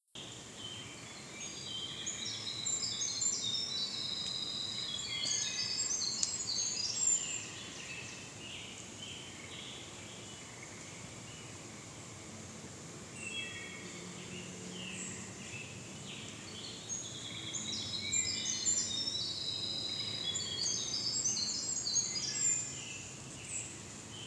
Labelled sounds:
Winter Wren (Troglodytes hiemalis)
- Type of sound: song
- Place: Millbury, Worcester, Massachusetts, United States
- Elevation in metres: 180
- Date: 2013-06-20 17:30
- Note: Same Winter Wren as a couple of days ago near a pond (very wet wood lands here). Heard it singing when I went to look for the Barred Owl